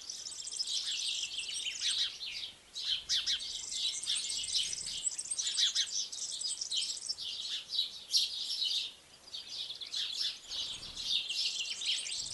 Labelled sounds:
House Sparrow (Passer domesticus)